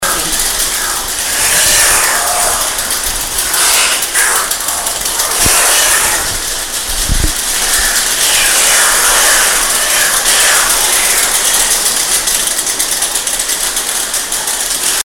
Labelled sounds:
Oilbird (Steatornis caripensis)
- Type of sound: call
- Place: Cueva Del Condor, Doradal, Antioquia, Colombia
- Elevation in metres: 600
- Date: 2007-11-17 10:00
- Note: Hundreds of Oilbirds inside a cave